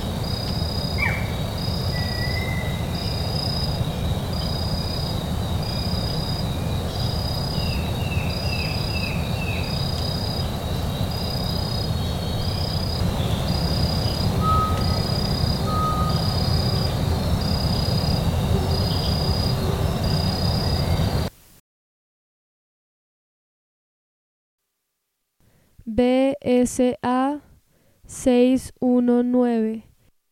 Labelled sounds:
Little Tinamou (Crypturellus soui)